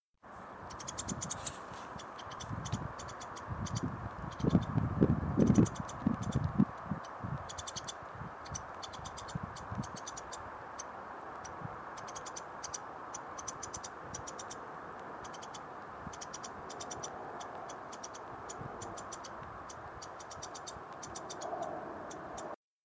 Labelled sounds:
Cetti's Warbler (Cettia cetti)
- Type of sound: call
- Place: Uitgeest, Uitgeest, Noord-Holland, Netherlands
- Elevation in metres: 0
- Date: 2017-01-27 09:00